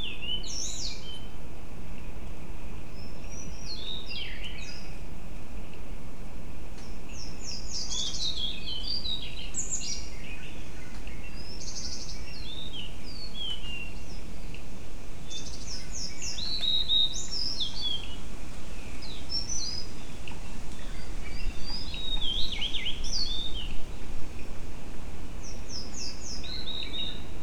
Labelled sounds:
White-bellied Blue Robin (Sholicola albiventris)
- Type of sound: song